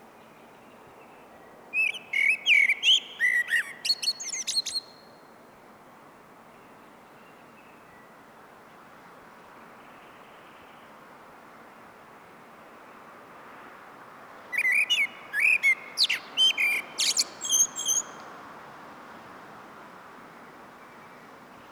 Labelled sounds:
Common Blackbird (Turdus merula)
- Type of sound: song